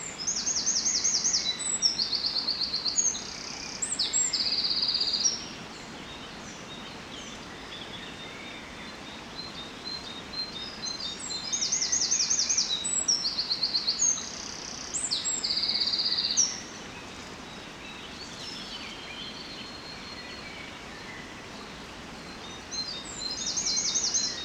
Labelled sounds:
Eurasian Wren (Troglodytes troglodytes)
- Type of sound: song